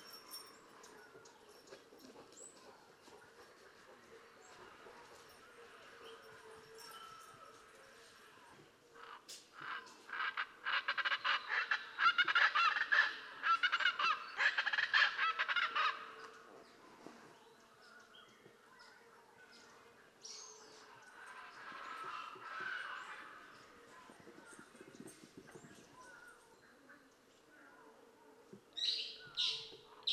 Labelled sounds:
Rufous-bellied Chachalaca (Ortalis wagleri)